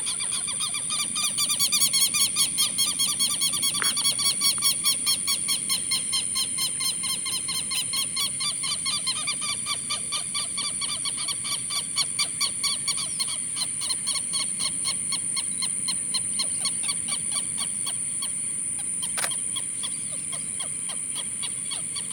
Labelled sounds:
Southern Lapwing (Vanellus chilensis)
- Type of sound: call